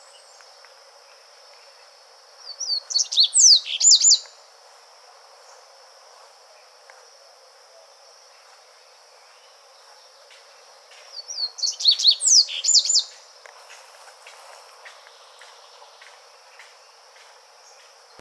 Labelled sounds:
Double-collared Seedeater (Sporophila caerulescens)
- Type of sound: song